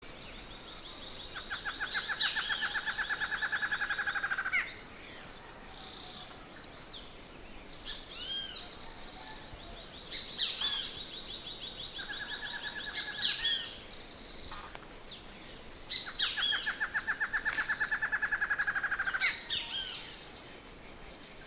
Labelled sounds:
Black-crowned Antshrike (Thamnophilus atrinucha)
- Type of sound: song
- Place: Mana Dulce, Tolima, Colombia
- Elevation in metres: 380
- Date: 2015-01-30 12:00